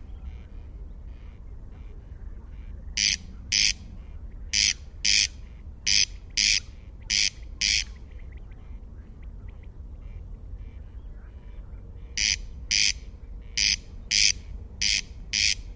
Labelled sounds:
Corn Crake (Crex crex)
- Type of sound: song